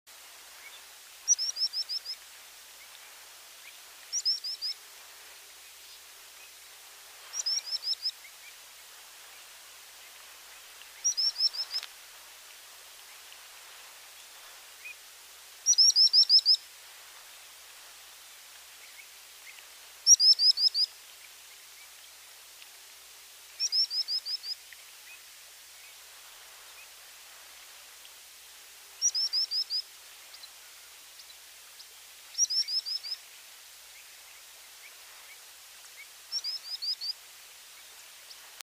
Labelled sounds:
Common Sandpiper (Actitis hypoleucos)
- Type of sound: call
- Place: salinas de bonanza, sanlúcar de barrameda, cádiz, andalucía, Spain
- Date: 2016-08-07
- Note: Grabación obtenida por audiotrampeo en un cristalizador de salinas